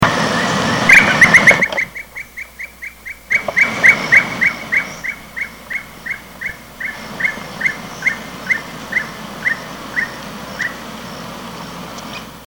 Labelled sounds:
Lesser Ground Cuckoo (Morococcyx erythropygus)
- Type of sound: song
- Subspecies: mexicanus
- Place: La Bajada, San Blas, Nayarit, Mexico
- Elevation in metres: 400
- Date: 2005-12-20 12:30